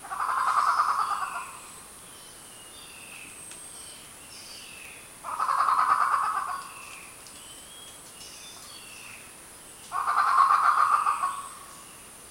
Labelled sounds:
Grey Peacock-Pheasant (Polyplectron bicalcaratum)
- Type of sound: call